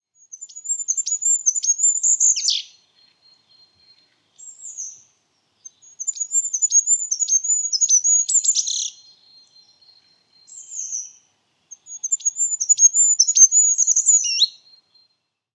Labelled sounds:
Goldcrest (Regulus regulus)
- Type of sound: song
- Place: Bådahällan, Umeå Municipality, Västerbotten County, Sweden
- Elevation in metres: 0
- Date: 2023-04-09 08:00
- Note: SNR 52dB (ISO/ITU)